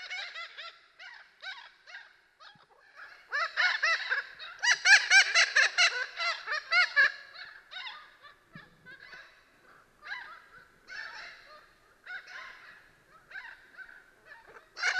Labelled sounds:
Thick-billed Parrot (Rhynchopsitta pachyrhyncha)
- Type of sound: call